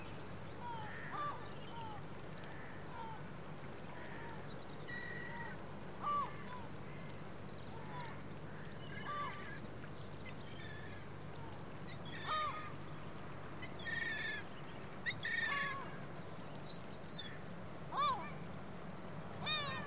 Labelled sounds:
Lesser Black-backed Gull (Larus fuscus)
- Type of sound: flight call
- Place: Derrynafinnia, County Cork, Ireland
- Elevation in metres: 0
- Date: 2022-09-03 07:30